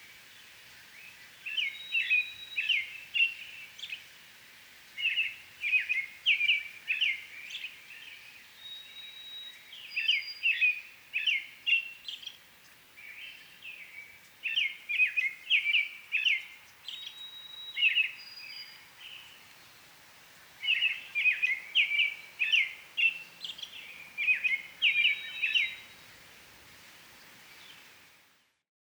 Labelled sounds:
American Robin (Turdus migratorius)
- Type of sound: song